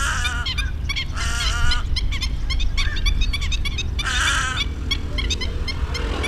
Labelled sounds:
Black-winged Stilt (Himantopus himantopus)
- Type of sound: call
- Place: Budai-Dongshih, Chiayi County, Taiwan
- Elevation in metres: 10
- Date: 2015-03-31 18:00